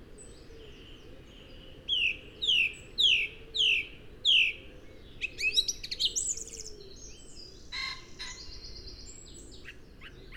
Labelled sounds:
Song Thrush (Turdus philomelos)
- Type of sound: song